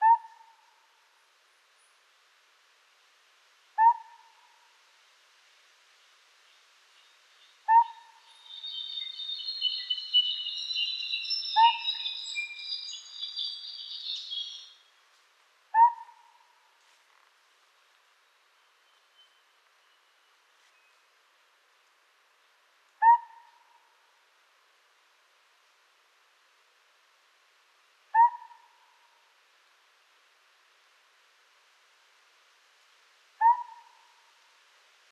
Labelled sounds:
Blue-throated Motmot (Aspatha gularis)
- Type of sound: call